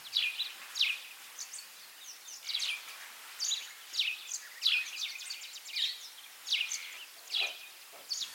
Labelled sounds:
Kenya Sparrow (Passer rufocinctus)
- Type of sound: song
- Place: Lake Elementaita, Kenya
- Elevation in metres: 1800
- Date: 2011-11-23 07:00